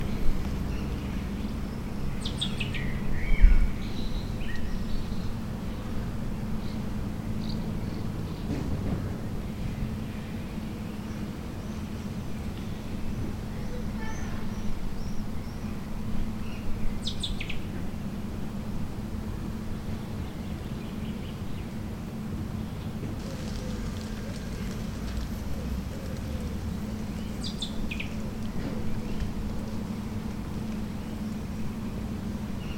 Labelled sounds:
Common Blackbird (Turdus merula)
- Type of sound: call, song, hatchling or nestling
- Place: Halmstad, Halmstad Municipality, Hallands län, Sweden
- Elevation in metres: 70
- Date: 2020-06-03 20:00